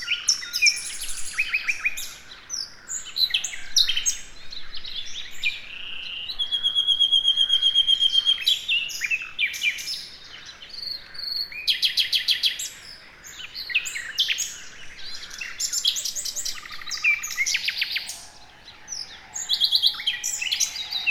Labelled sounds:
Common Nightingale (Luscinia megarhynchos)
- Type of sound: song